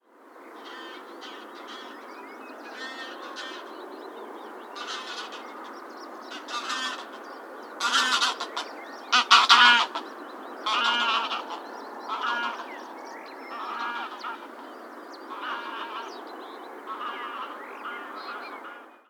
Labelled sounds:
Greylag Goose (Anser anser)
- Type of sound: calls when flying
- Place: Ruesdorfer Moor, Heide, Dithmarschen, Schleswig-Holstein, Germany
- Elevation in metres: 1
- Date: 2011-04-10